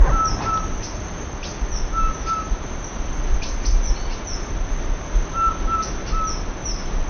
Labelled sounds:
Subtropical Pygmy Owl (Glaucidium parkeri)
- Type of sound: song
- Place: Piamonte, Cauca, Colombia
- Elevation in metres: 1260
- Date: 2020-04-15 09:11
- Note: Bosque primario con mucha humedad, tangaras a su alrededor por un momento